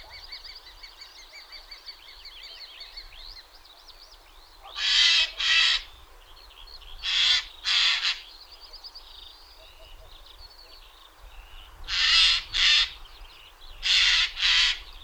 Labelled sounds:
Eurasian Jay (Garrulus glandarius)
- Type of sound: call